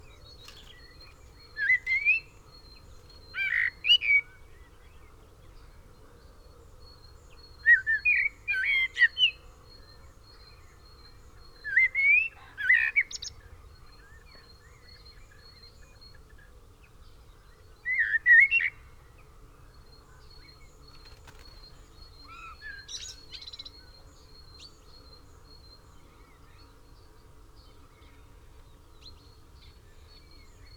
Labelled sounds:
Common Blackbird (Turdus merula)
- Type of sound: song
- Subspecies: merula
- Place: Great Britain (near Helperthorpe), North Yorkshire, England, United Kingdom
- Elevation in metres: 80
- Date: 2019-03-22 05:48
- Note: Blackbird song ... not filtered ... SASS used as front line mic ... background noise ... taken from extended recording